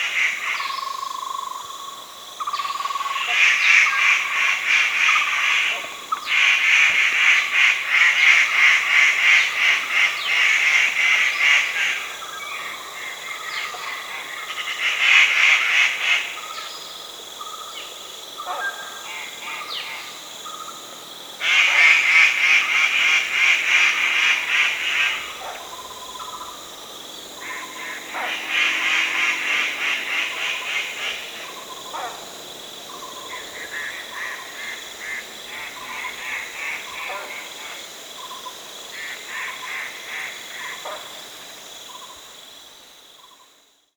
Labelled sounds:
Grey Treepie (Dendrocitta formosae)
- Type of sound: call